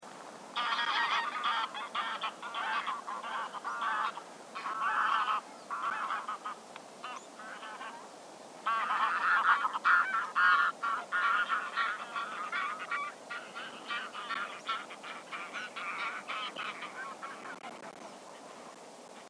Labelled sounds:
Greylag Goose (Anser anser)
- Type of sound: call
- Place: Kobbeduinen, Schiermonnikoog, Netherlands
- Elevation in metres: 0
- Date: 2012-10-10 09:30